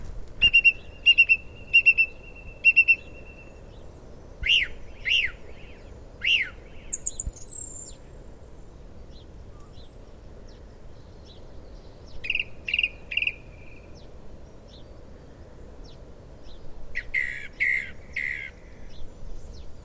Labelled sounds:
Song Thrush (Turdus philomelos)
- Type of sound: song
- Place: Inishbofin harbour, Galway, Galway, Ireland
- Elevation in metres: 10
- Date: 2014-04-20 06:00
- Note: Song Thrush singing from a rooftop near Doonmore Hotel. Loudness due to 'bounce' of sound off walls. Recordist was hiding out of sight behind wall. At 0:07 a high-pitched phrase occurs, seeming to come from the Song Thrush. In fact, it belongs to an unseen Robin